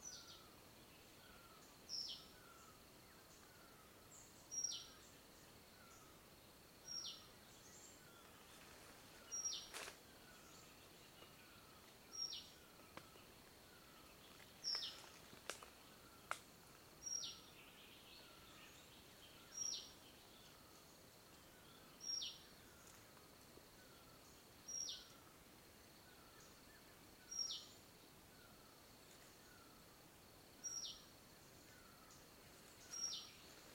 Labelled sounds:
Whiskered Yuhina (Yuhina flavicollis)
- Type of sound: call
- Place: Washelao village, Phek, Nagaland, India
- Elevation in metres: 1800
- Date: 2016-04-16 06:30